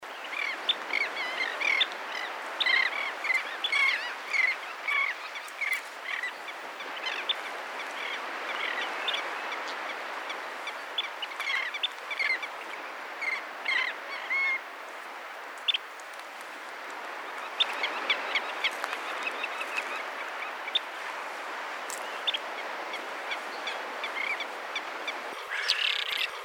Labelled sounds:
Wilson's Plover (Charadrius wilsonia)
- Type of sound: call
- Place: Broussard Beach, Cameron, Louisiana, United States
- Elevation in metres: 0
- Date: 2015-04-20 19:00
- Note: Calls in alarm to my approach from a male running on the wet sand of beach. The chatter at the very end was from the same bird (but I wasn't watching what it was doing as it gave it)